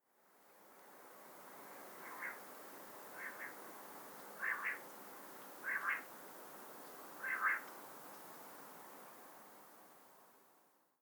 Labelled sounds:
Common Quail (Coturnix coturnix)
- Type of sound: call, flight call, nocturnal flight call
- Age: adult
- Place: Ida Gerhard, Netherlands
- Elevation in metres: 10
- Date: 2021-05-25 00:08
- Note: weh-weh-call